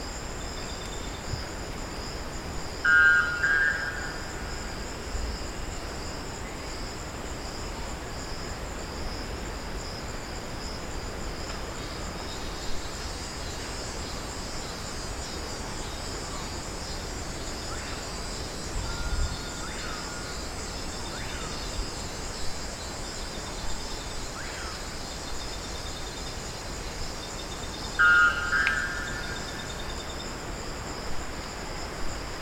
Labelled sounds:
White Bellbird (Procnias albus)
- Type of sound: song
- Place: Pacajá, Pará, Brazil
- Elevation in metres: 50
- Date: 2018-01-17 08:00